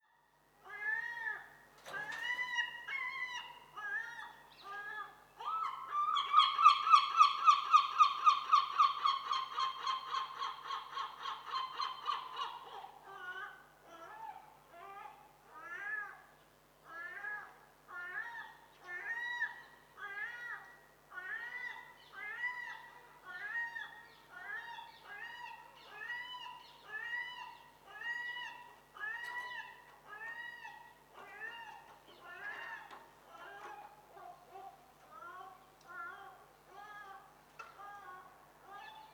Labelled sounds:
European Herring Gull (Larus argentatus)
- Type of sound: begging call, call
- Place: Amsterdam, Amsterdam, Noord-Holland, Netherlands
- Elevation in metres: 0
- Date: 2016-05-01 08:15
- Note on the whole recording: Several birds looted a waste container